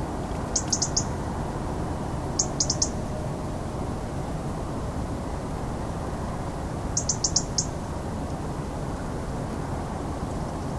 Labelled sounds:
European Robin (Erithacus rubecula)